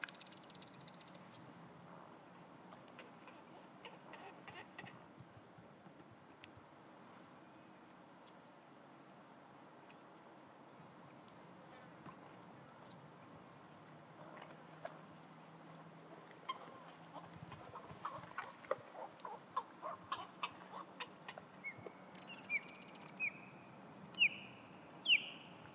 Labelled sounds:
Black-crowned Night Heron (Nycticorax nycticorax)
- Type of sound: call